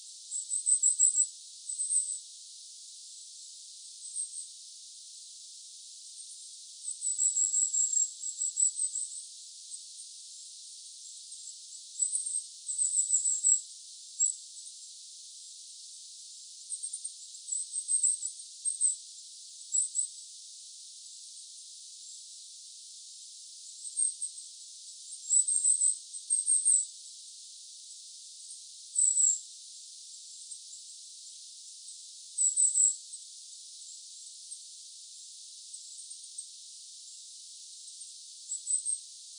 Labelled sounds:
Goldcrest (Regulus regulus)
- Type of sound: call